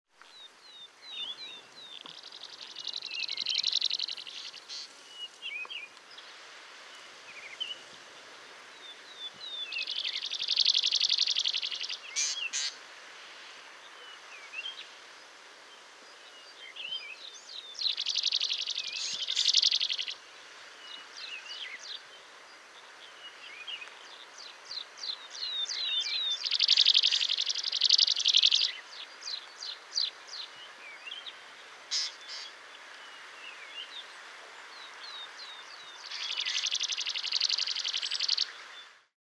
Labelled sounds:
Cinnamon Bracken Warbler (Bradypterus cinnamomeus)
- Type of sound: song
- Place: Plains around Chelinda, Nyika NP, Malawi
- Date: 2017-12-09 15:45